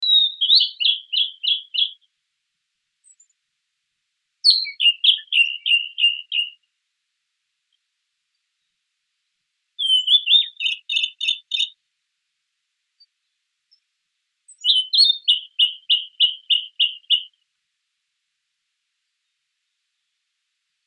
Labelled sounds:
Zappey's Flycatcher (Cyanoptila cumatilis)
- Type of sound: song
- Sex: male
- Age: adult
- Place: Wuling Shan Nature Reserve, Hebei Province, China
- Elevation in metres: 1200
- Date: 2021-05-30 17:30